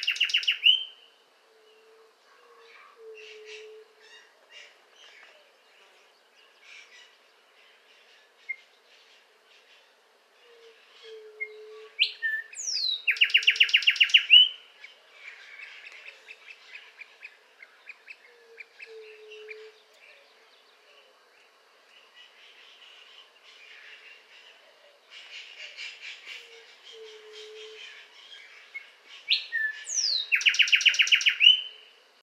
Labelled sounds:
Sinaloa Wren (Thryophilus sinaloa)
- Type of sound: song